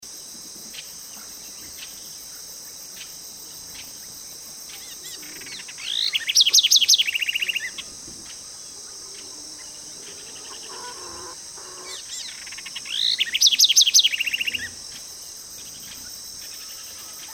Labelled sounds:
House Wren (Troglodytes aedon)
- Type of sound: song
- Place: Finca Las Brisas - Vd El Vergel - Piamonte (Cauca), Colombia
- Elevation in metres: 260
- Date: 2021-06-22 06:30